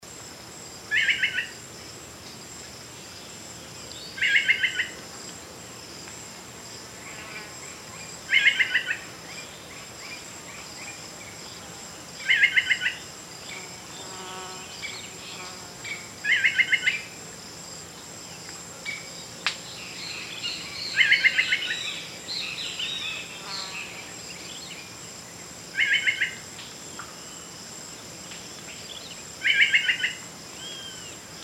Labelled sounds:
Pale-breasted Thrush (Turdus leucomelas)
- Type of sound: call
- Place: Maraú, BA. Campinho, Brazil
- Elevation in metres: 0
- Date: 2001-01-22 07:45
- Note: Mud flats with mangroves